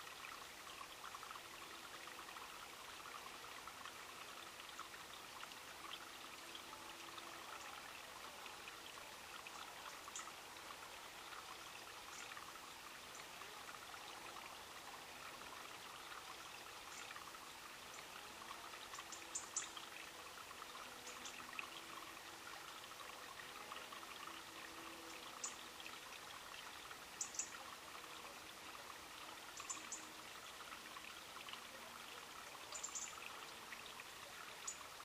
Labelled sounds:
European Robin (Erithacus rubecula)
- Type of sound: call